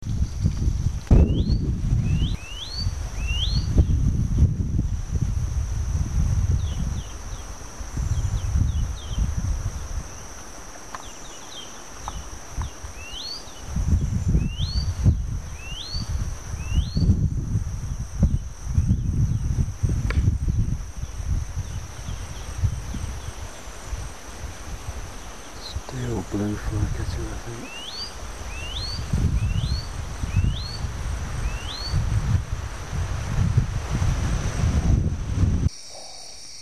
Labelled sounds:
Steel-blue Flycatcher (Myiagra ferrocyanea)
- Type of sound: song
- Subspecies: cinerea
- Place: Panguna, Bougainville Island, Solomon Islands, Papua New Guinea
- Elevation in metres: 800
- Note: 700-900 m elevation